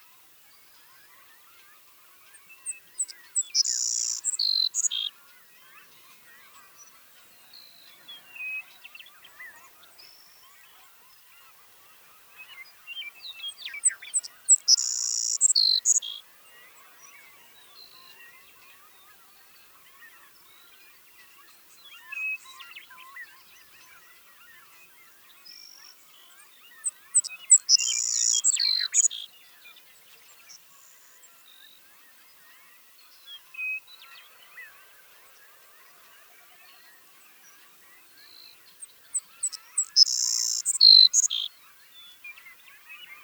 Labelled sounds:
Savannah Sparrow (Passerculus sandwichensis)
- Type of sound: song